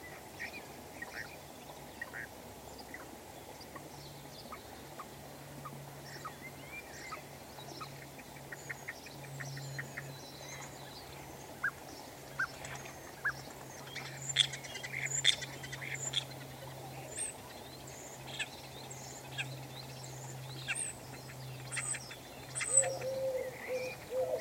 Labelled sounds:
Common Starling (Sturnus vulgaris)